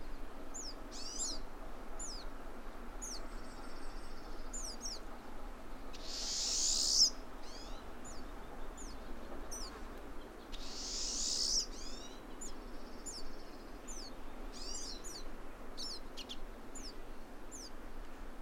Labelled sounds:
Pine Siskin (Spinus pinus)